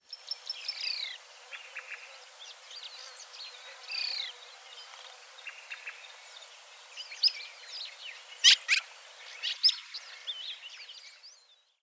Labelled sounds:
Little Bee-eater (Merops pusillus)
- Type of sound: call
- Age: juvenile
- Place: City of Matlosana (near Klerksdorp), Southern DC, North West, South Africa
- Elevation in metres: 1400
- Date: 2020-12-30 08:00
- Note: Juvenile calling from fence